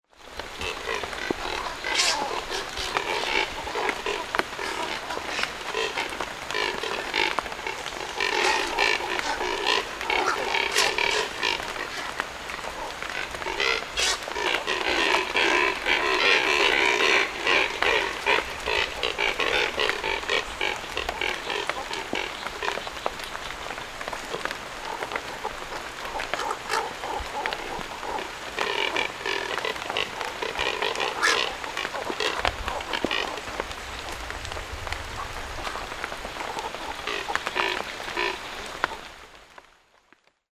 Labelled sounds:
Neotropic Cormorant (Nannopterum brasilianum)
- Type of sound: call
- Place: Hacienda Sueño Azul, Sarapiquí, Heredia, Costa Rica
- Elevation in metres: 60
- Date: 2017-07-12 13:11